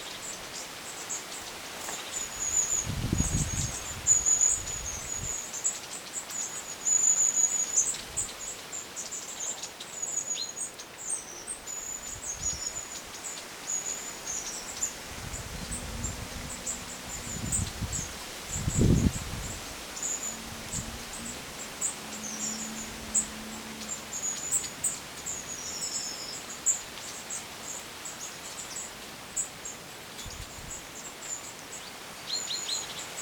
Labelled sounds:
Long-tailed Tit (Aegithalos caudatus)
- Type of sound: call